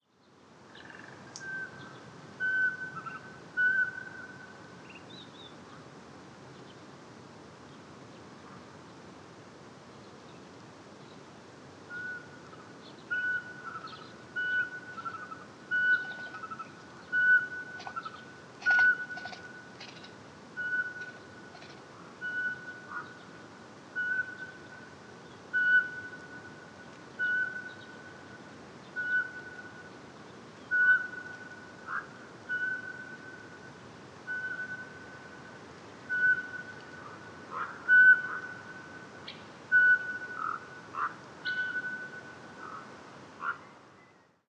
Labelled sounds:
Eurasian Pygmy Owl (Glaucidium passerinum)
- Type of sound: song
- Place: Överrödå, Umeå, Västerbottens län, Sweden
- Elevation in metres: 280
- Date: 2022-01-24 07:30